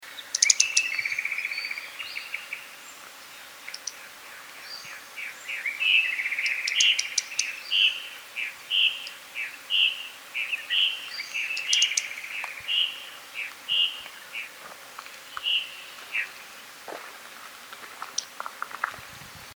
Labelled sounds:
Abyssinian Thrush (Turdus abyssinicus)
- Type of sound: call
- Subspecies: abyssinicus
- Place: Harenna Forest, Bale Mnts, Ethiopia
- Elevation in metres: 2400
- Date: 2015-12-15